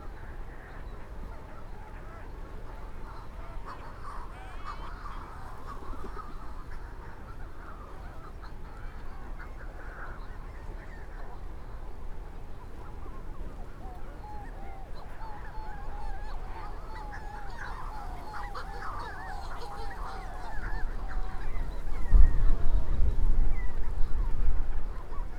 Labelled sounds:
Manx Shearwater (Puffinus puffinus)